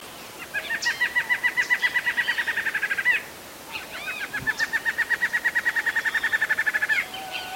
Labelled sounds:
Barred Antshrike (Thamnophilus doliatus)
- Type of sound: song
- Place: Miramar, Chinandega, Nicaragua
- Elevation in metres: 460
- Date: 2016-03-13 07:00
- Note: Camino hacia Hacienda Las Rojas